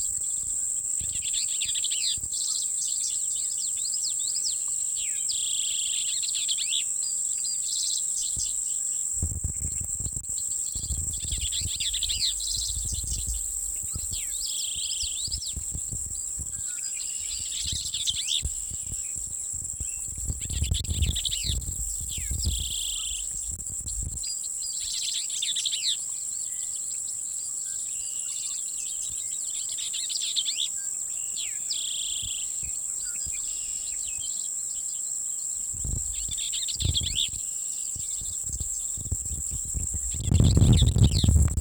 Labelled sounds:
Bell's Vireo (Vireo bellii)
- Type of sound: song